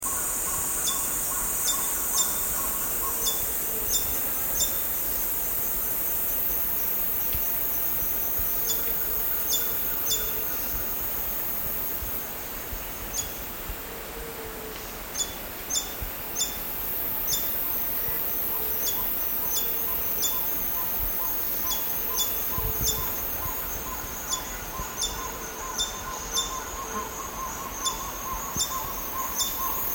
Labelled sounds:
Tiny Hawk (Accipiter superciliosus)
- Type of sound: call
- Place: Pipeline Road, Colon, Panama
- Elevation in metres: 200
- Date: 2009-03-21 10:00
- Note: Calls of a bird sitting on a nest